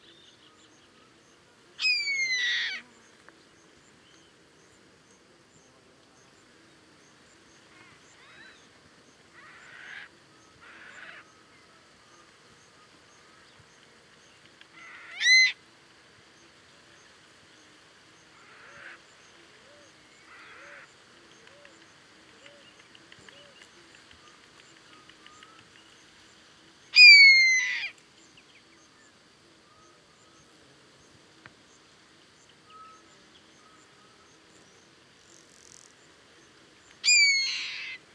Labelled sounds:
Savanna Hawk (Buteogallus meridionalis)
- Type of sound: call, song
- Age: adult
- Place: Aquidauana, Mato Grosso do Sul, Brazil
- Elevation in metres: 140
- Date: 2023-11-24 07:30